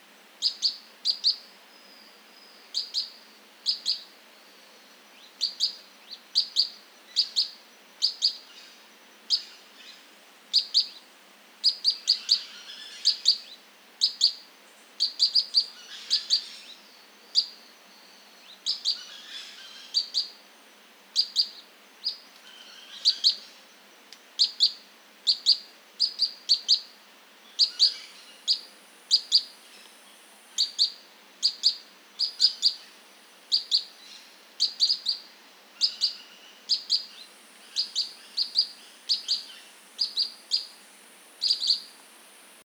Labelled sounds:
Scaled Antbird (Drymophila squamata)